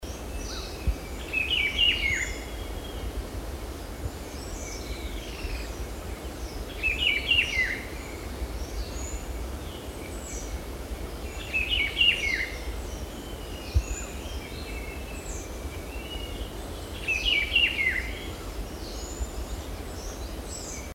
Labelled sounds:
Rufous-browed Peppershrike (Cyclarhis gujanensis)
- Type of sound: song
- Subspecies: contrerasi
- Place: Morona-Santiago: PN Sangay, Ecuador
- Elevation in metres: 2635
- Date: 2006-09-09 06:25